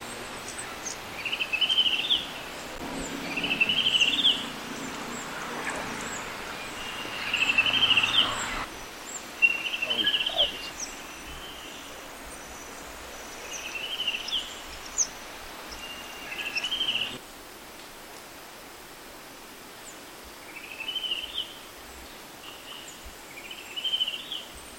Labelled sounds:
Black-ringed White-eye (Zosterops anomalus)
- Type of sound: song
- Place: Bantimurung - Bulusaraung National Park, Maros, South Sulawesi, Indonesia
- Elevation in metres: 240
- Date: 2014-09-07 08:00